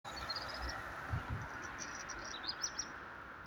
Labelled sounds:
Black Redstart (Phoenicurus ochruros)
- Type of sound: song
- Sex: male
- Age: adult
- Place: Arrondissement de Chartres (near Chartres), Eure-et-Loir, Centre-Val de Loire, France
- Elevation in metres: 140
- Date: 2021-04-23 10:30
- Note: Même individu que XC720628 et XC720631